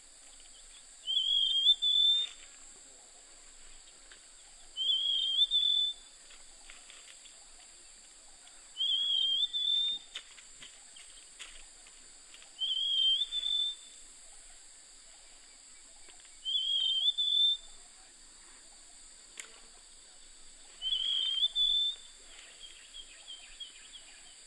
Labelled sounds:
Grey Tit-Flycatcher (Myioparus plumbeus)
- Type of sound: song